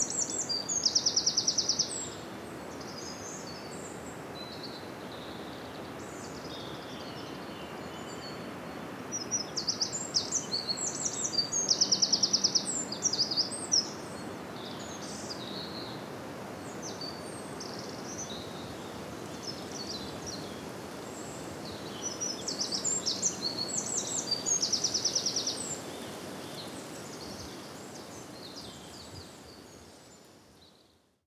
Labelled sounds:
Eurasian Wren (Troglodytes troglodytes)
- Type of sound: song